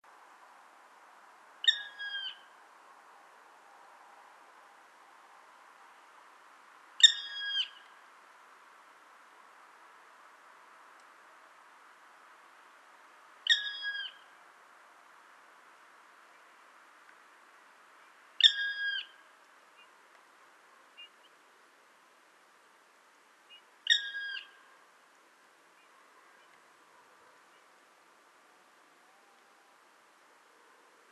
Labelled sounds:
Black Woodpecker (Dryocopus martius)
- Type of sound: song
- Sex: male
- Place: Gmina Orneta (near Orneta), lidzbarski, warmińsko-mazurskie, Poland
- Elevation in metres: 50
- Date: 2016-02-12 13:00